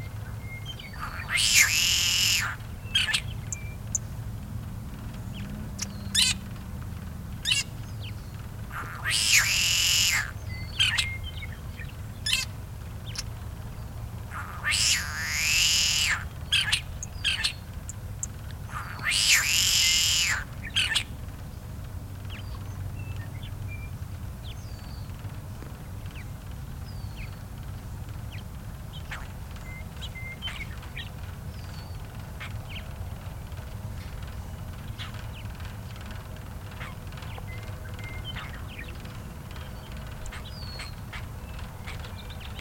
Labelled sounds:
Tricolored Blackbird (Agelaius tricolor)
- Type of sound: song